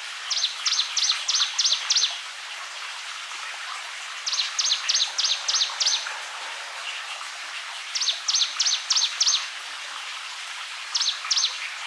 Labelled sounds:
Rufescent Prinia (Prinia rufescens)